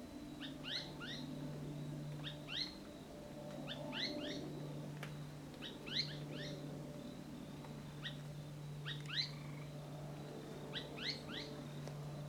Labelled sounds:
Azara's Spinetail (Synallaxis azarae)
- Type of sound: song